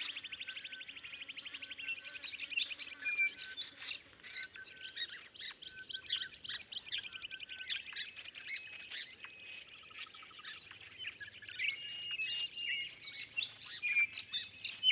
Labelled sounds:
Rufous Songlark (Cincloramphus mathewsi)
- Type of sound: song